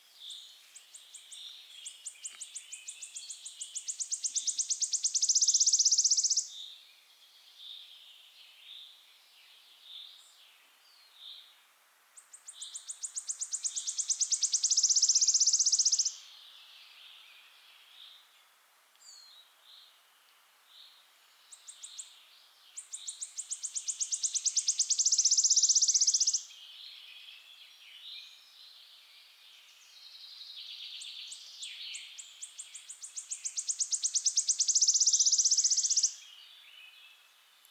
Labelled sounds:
Wood Warbler (Phylloscopus sibilatrix)
- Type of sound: song
- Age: adult
- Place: Stolowe Mts. NP, Kudowa-Zdrój, kłodzki, Województwo dolnośląskie, Poland
- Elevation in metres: 750
- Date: 2023-05-30 08:45
- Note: deciduous forest